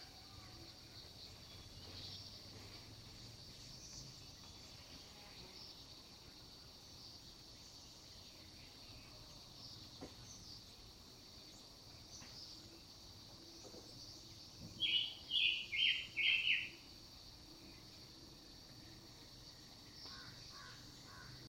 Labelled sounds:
Large-billed Crow (Corvus macrorhynchos)
- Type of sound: call